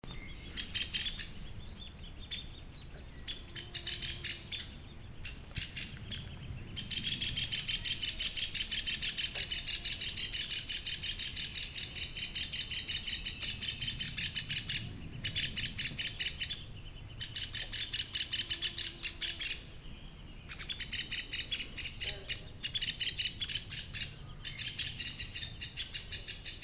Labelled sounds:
Downy Woodpecker (Dryobates pubescens)
- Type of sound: alarm call
- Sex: female, male
- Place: Montezuma NWR, New York, United States
- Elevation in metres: 120
- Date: 2018-06-15 08:00